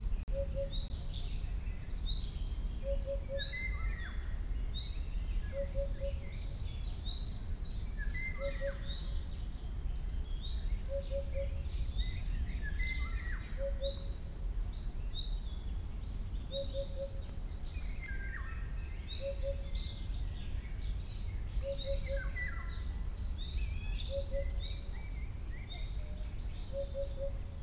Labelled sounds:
Eurasian Hoopoe (Upupa epops)
- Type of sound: song
- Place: Müggelspree-Löcknitzer Wald- und Seengebiet (near Spreenhagen), Brandenburg, Germany
- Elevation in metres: 40
- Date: 2014-07-06 06:35